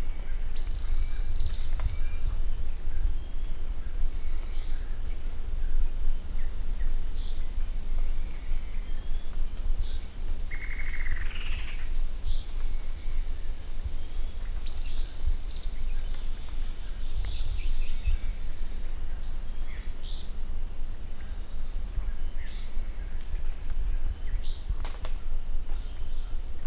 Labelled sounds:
Ecuadorian Tyrannulet (Phylloscartes gualaquizae)
- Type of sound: song